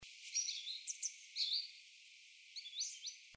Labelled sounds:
Green Sandpiper (Tringa ochropus)
- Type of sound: call
- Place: Whittle Dene, Northumberland, United Kingdom
- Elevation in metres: 119
- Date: 2012-02-05 15:00